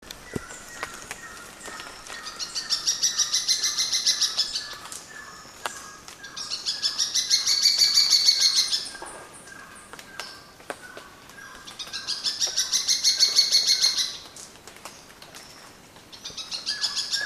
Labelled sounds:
Uniform Treehunter (Thripadectes ignobilis)
- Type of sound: song
- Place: R. N. La Planada, Narino, Colombia
- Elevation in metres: 1700
- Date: 2016-08-21 06:30